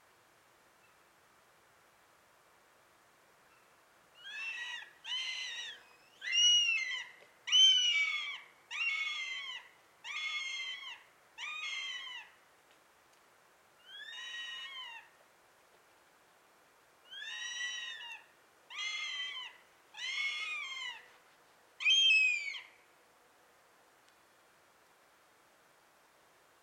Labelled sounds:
Northern Goshawk (Accipiter gentilis)
- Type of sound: begging call
- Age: juvenile
- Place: Straumsbukta SNI, Norway
- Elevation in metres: 10
- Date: 2018-07-09 00:00